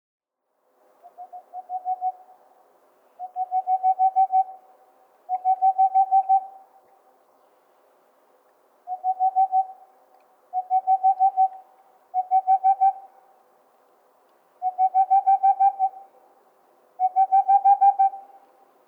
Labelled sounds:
Boreal Owl (Aegolius funereus)
- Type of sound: song
- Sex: male
- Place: Løten, Hedmark, Norway
- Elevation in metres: 220
- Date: 2014-03-02 22:30